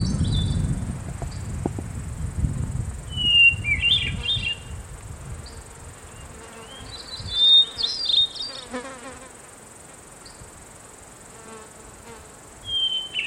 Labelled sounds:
Hermit Thrush (Catharus guttatus)
- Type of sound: song
- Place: Golden Trout Camp, Golden Trout Wildnerness, Inyo County, California, United States
- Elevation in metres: 3100
- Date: 2016-07-16 13:02
- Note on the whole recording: Recorded in an open forest near the edge of a meadow roughly 100 m from the Golden Trout Camp. Trees in the area: lodgepole pine, foxtail pine, and willows. Equipment: Sony PCM-M10 recorder and a Sennheiser MKE-400 microphone. Modifications to the file: none